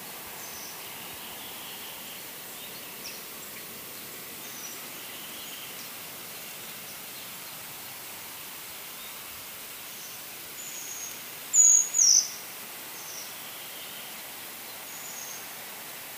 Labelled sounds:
Brown Creeper (Certhia americana)